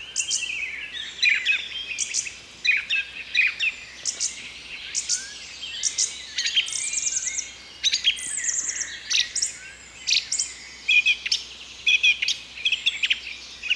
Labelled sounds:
Song Thrush (Turdus philomelos)
- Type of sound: song